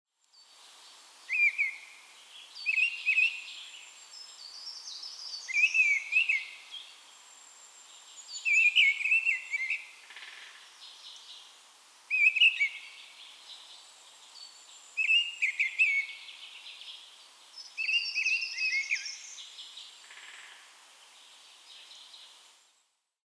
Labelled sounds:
Mistle Thrush (Turdus viscivorus)
- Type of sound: song
- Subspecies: deichleri
- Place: Ifrane NP, Morocco
- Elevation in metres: 1750
- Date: 2014-03-12 8:00
- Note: Heavy trafic noise reduction. Three individuals singing against each other